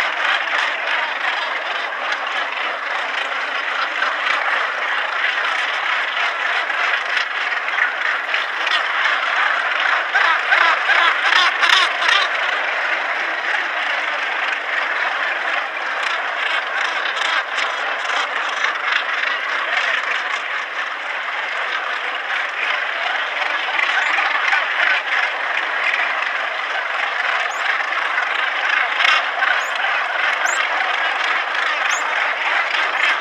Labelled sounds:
Northern Gannet (Morus bassanus)
- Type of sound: call